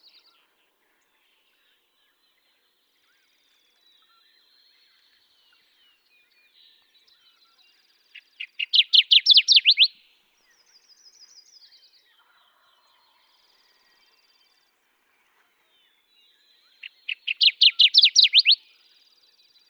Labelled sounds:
Kirtland's Warbler (Setophaga kirtlandii)
- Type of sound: song